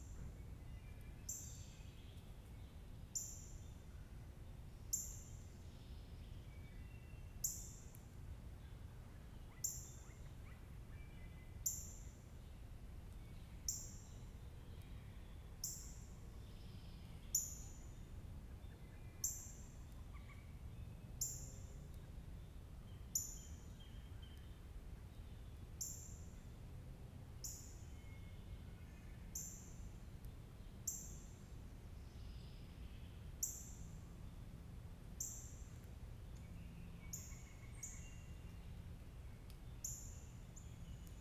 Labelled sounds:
Northern Cardinal (Cardinalis cardinalis)
- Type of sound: call